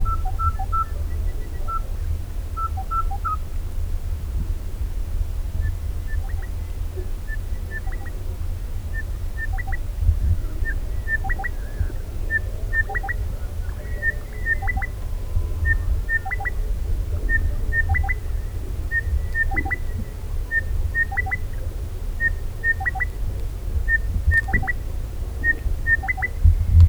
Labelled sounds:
Crested Bellbird (Oreoica gutturalis)
- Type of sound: song
- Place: Eromanga, Quilpie Shire, Queensland, Australia
- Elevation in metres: 220
- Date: 2023-08-12 08:00